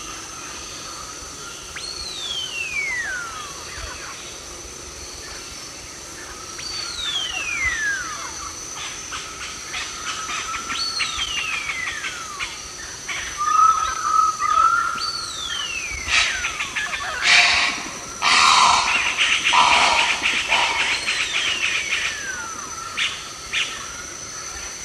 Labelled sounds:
Wattled Curassow (Crax globulosa)
- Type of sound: call